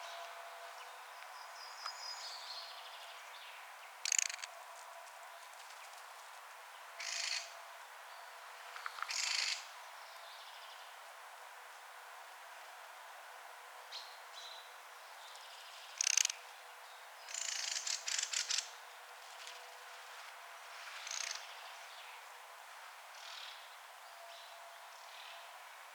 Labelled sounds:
Mistle Thrush (Turdus viscivorus)